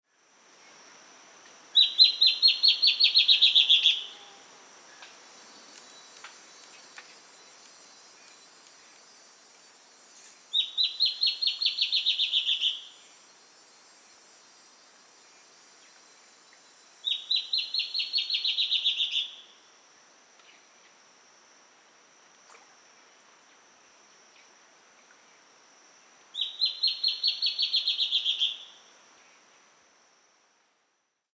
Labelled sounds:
Black-chinned Antbird (Hypocnemoides melanopogon)
- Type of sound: song
- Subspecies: melanopogon
- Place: Mana, Acarouany river, French Guiana
- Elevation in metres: 5
- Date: 2009-04-17